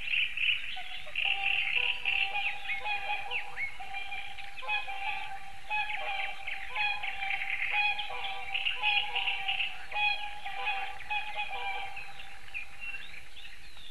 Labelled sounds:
Whooper Swan (Cygnus cygnus)
- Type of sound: call